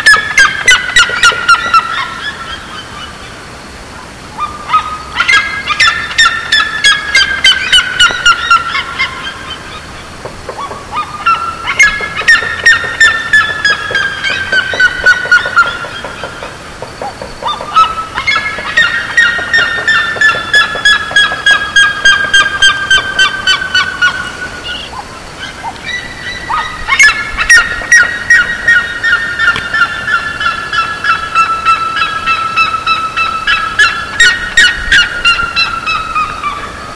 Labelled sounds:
Red-legged Seriema (Cariama cristata)
- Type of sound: song